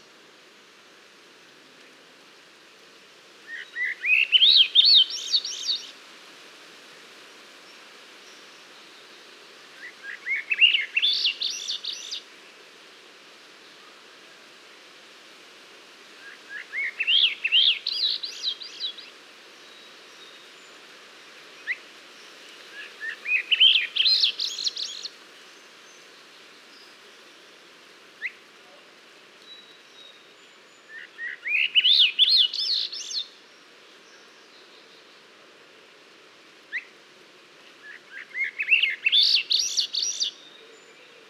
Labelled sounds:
Swainson's Thrush (Catharus ustulatus)